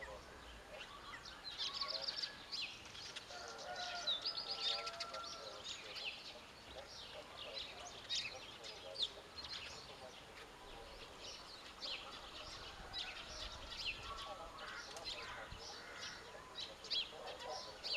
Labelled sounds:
Eurasian Tree Sparrow (Passer montanus)